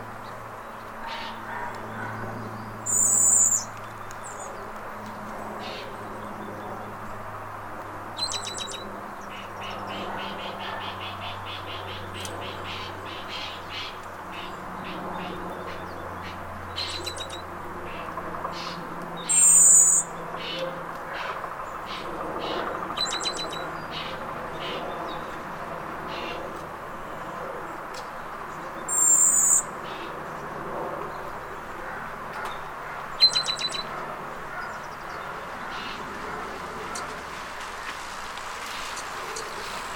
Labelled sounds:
Spotted Towhee (Pipilo maculatus)
- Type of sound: 2 adults in close proximity Recorded on a Marantz PMD661 recorder using a Sennheiser ME66 microphone. playback-used:no